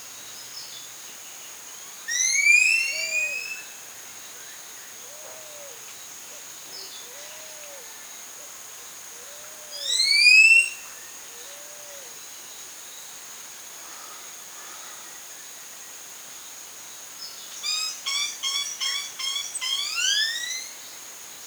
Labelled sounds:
Great-tailed Grackle (Quiscalus mexicanus)
- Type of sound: song